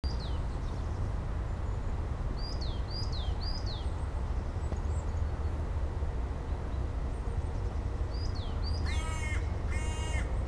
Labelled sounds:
Coal Tit (Periparus ater)
- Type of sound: song
- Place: Simferopol, Ukraine
- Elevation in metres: 260
- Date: 2019-02-19 09:30